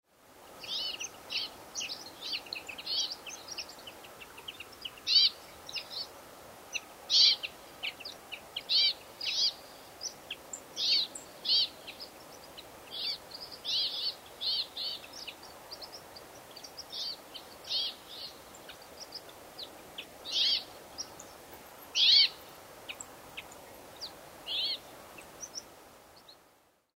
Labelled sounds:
Brambling (Fringilla montifringilla)
- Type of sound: flight call
- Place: Zeereep k34, Meijendel, Wassenaar, ZH, Netherlands
- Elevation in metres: 15
- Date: 2011-10-14 08:10
- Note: Flight calls of migrants. Filtered and amplified. [52.130, 4.308]